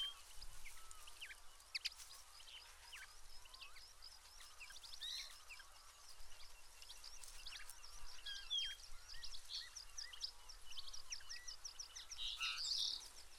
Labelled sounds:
Common Linnet (Linaria cannabina)
- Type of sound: song